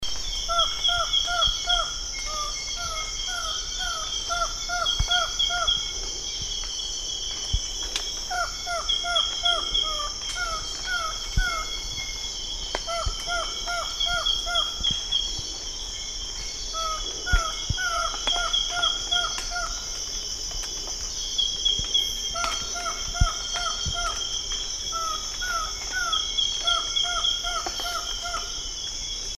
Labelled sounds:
White-shouldered Antshrike (Thamnophilus aethiops)
- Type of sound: song
- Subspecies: juruanus
- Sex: female, male
- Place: Tapauá, Amazonas, Brazil
- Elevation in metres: 30
- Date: 2012-08-14 11:00